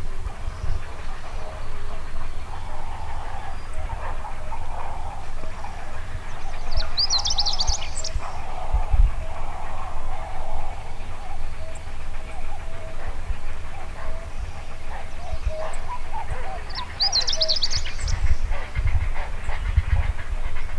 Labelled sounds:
Chestnut-eared Bunting (Emberiza fucata)
- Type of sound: song